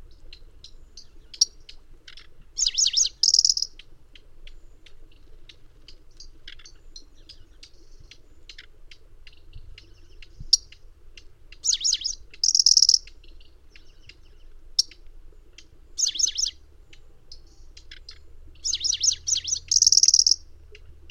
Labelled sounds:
Pallas's Grasshopper Warbler (Helopsaltes certhiola)